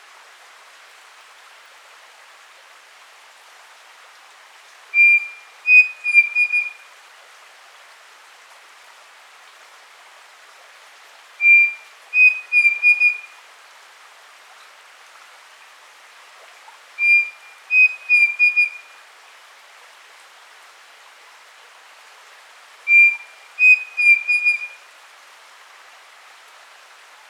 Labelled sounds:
Pavonine Cuckoo (Dromococcyx pavoninus)
- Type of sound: song